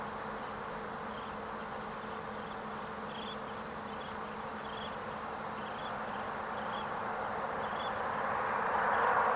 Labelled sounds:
Curlew Sandpiper (Calidris ferruginea)
- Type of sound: nocturnal flight call
- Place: Rochefort, Namur, Wallonie, Belgium
- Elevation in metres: 240
- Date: 2023-07-26 00:10